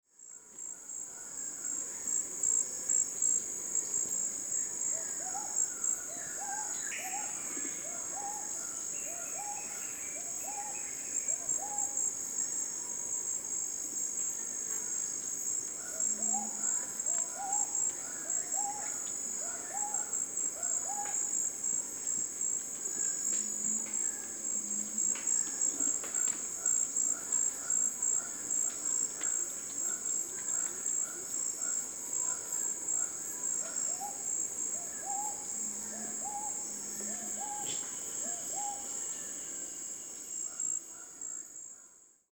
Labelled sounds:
Sultan's Cuckoo-Dove (Macropygia doreya)
- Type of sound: song
- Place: Lolobata National Park, Binagara Halmahera, Indonesia
- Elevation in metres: 190
- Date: 2015-01-04 16:57